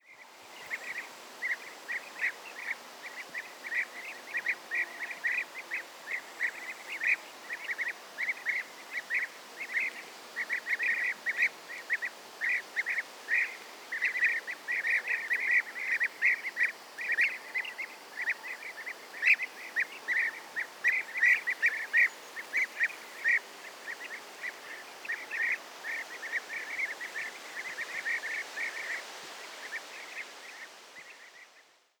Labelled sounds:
European Bee-eater (Merops apiaster)
- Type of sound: flight call
- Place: Le Garric, Tarn, Occitanie, France
- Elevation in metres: 300
- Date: 2017-08-15 20:20